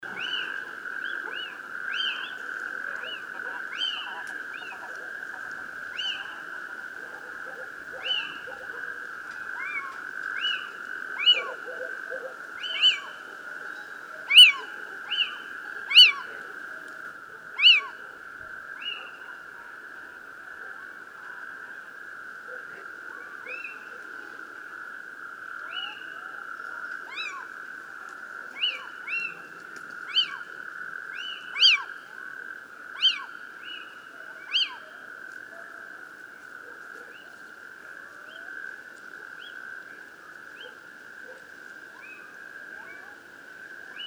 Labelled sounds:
Little Owl (Athene noctua)
- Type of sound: call
- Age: adult
- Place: Ervedal, Avis, Portalegre, Portugal
- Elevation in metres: 200
- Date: 2021-01-24 20:30
- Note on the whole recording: Editing: High-pass filter, some amplification. Recorder: Olympus LS-12 Microphone: Wildtronics mono amplified Accessories: Wildtronics 22'' Parabola